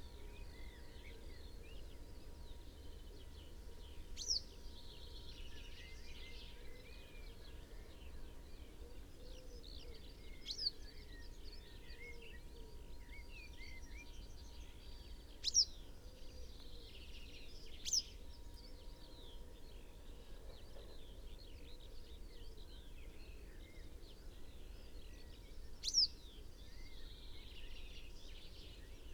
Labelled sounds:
Western Yellow Wagtail (Motacilla flava)